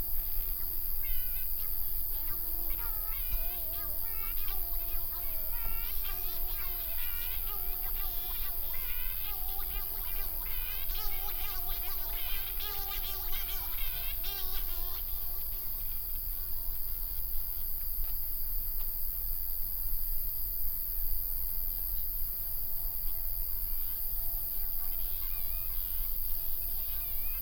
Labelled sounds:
Cory's Shearwater (Calonectris borealis)
- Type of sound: flight call